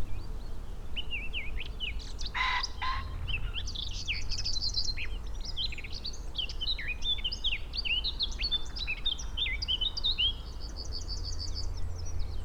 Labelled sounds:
Eurasian Blackcap (Sylvia atricapilla)
- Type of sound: song